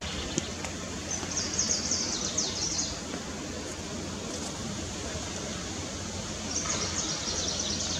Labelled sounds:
Greenish Warbler (Phylloscopus trochiloides)
- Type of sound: song
- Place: Mörbylånga Municipality, Kalmar län, Sweden
- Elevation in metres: 20
- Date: 2019-05-30 12:58